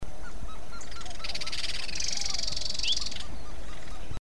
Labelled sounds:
Belding's Yellowthroat (Geothlypis beldingi)
- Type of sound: rattle
- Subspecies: goldmani
- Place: San Isidro, Rio La Purisima, Baja Sur, Mexico
- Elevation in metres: 100
- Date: 2007-03-16 07:30
- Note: GPS 26° 12.864’ 112° 01.556’; yellowthroat rattle on top of Hooded Oriole rattle